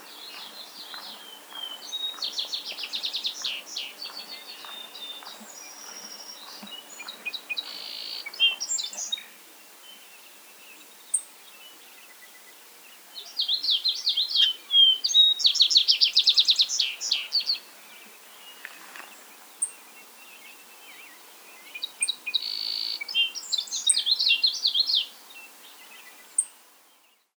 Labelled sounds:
Song Sparrow (Melospiza melodia)
- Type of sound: song